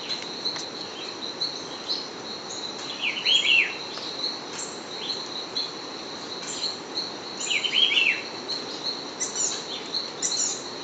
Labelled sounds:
Rufous-browed Peppershrike (Cyclarhis gujanensis)
- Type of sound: song